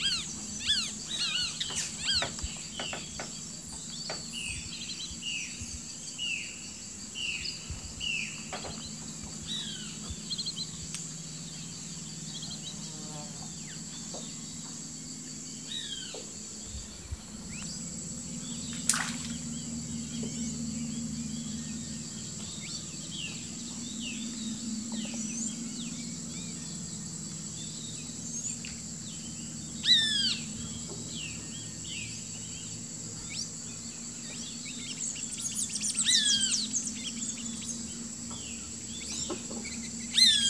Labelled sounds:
Great Kiskadee (Pitangus sulphuratus)